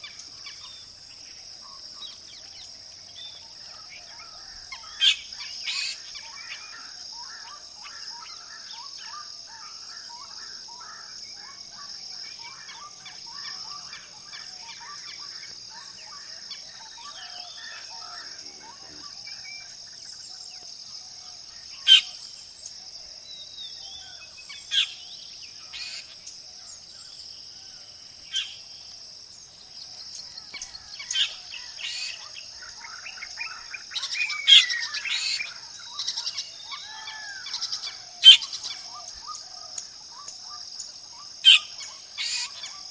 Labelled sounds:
White-bellied Drongo (Dicrurus caerulescens)